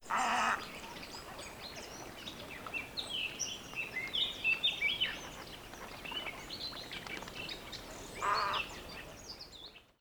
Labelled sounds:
Little Egret (Egretta garzetta)
- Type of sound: flight call
- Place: Tinja, Gouvernorat de Bizerte, Tunisia
- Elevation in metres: 50
- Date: 2016-02-03 14:20